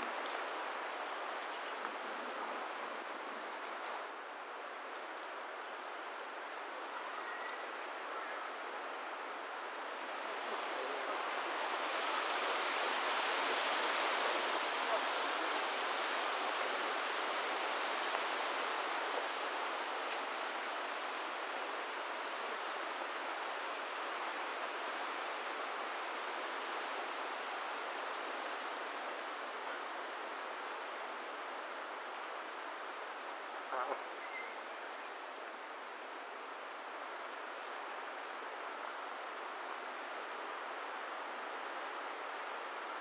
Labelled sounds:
Tropical Parula (Setophaga pitiayumi)
- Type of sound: call, song
- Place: Garner St Pk, Uvalde Co., TX, United States
- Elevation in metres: 420
- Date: 2008-04-27 13:40
- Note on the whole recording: Song after playback from a 'pure-looking' male in live oaks of picnic ground. Note quiet song phrase at start, some 'tsiff' notes later